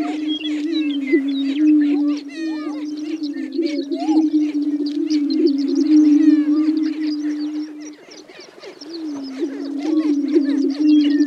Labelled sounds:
Greater Prairie Chicken (Tympanuchus cupido)
- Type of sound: call